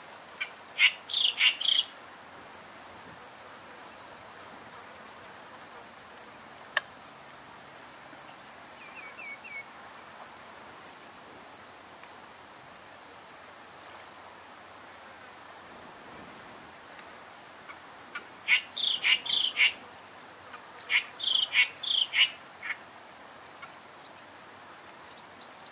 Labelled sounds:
Clamorous Reed Warbler (Acrocephalus stentoreus)
- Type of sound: song